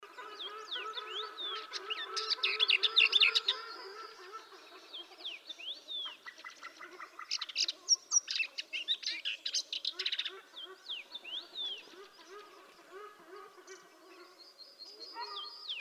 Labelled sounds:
Lesser Whitethroat (Curruca curruca)
- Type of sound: song
- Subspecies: blythi
- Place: Terkhiin Tsagaan Nuur, Mongolia
- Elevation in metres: 2100
- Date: 2013-06-05 07:30